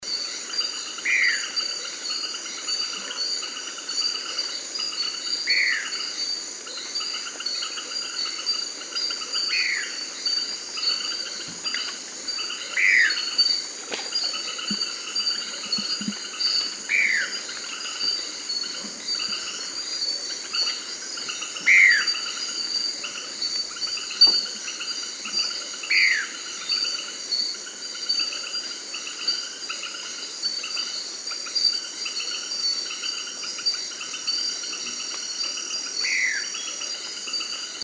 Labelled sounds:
Blackish Nightjar (Nyctipolus nigrescens)
- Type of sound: call
- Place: Cristalino Jungle Lodge, MT, Brazil
- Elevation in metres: 260
- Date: 2003-11-26 17:53
- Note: From boat on Rio Cristalino - just getting dark - the closest match I can find is Thamnomanes saturninus (eg XC87791), but the duration of this call is longer and the shape of the note slightly different